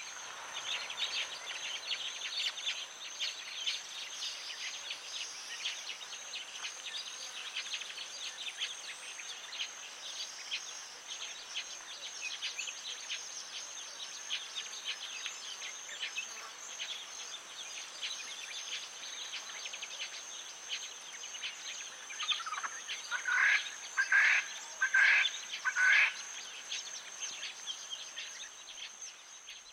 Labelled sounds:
Double-spurred Spurfowl (Pternistis bicalcaratus)
- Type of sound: song